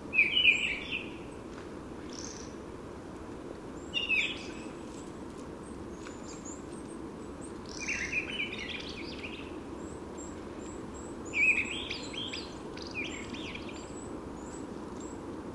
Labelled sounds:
Mistle Thrush (Turdus viscivorus)